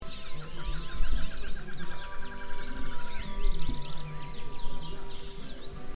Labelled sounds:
Barred Antshrike (Thamnophilus doliatus)
- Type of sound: song
- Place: Santa Fé de Antioquia, Antioquia, Colombia
- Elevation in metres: 800
- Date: 2017-06-25 07:00
- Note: Third cut of the pair as XC435936, but six minutes later. Same habitat conditions. Colombian traditional music background sound unavoidable